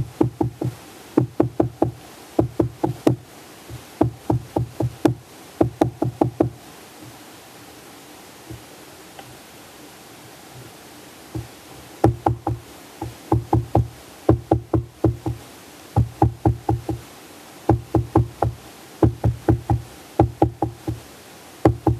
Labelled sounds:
Black Woodpecker (Dryocopus martius)
- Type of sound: drumming